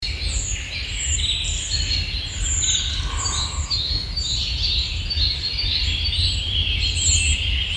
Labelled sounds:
Redwing (Turdus iliacus)
- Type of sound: flight call, song
- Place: Landkreis Vorpommern-Greifswald (near Jatznick), Mecklenburg-Vorpommern, Germany
- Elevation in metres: 80
- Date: 2021-03-26 09:30